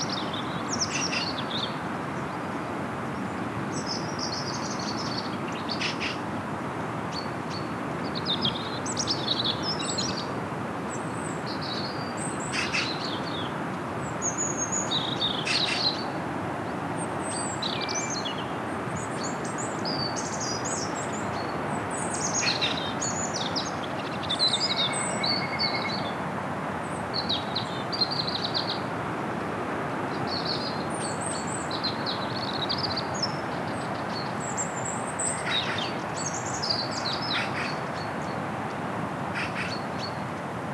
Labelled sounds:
Eurasian Magpie (Pica pica)
- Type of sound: song